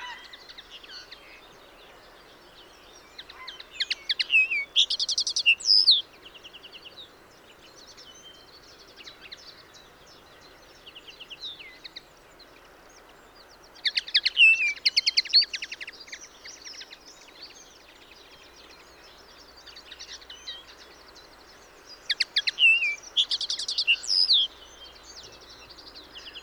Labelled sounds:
Common Linnet (Linaria cannabina)
- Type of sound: song